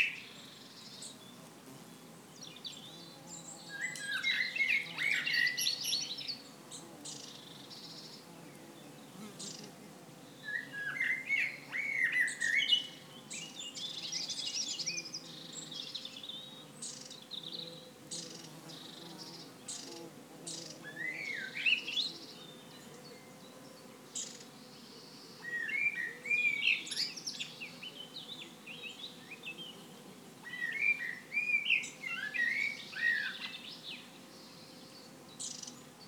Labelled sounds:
Common Blackbird (Turdus merula)
- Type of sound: song